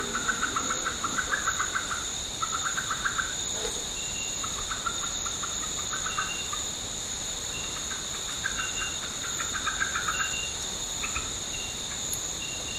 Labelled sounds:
Little Greenbul (Eurillas virens)
- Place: Bakoumba, Lekoko, Haut-Ogooue, Gabon
- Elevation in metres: 650
- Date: 2021-06-18 09:50
- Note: In mid age secondary forest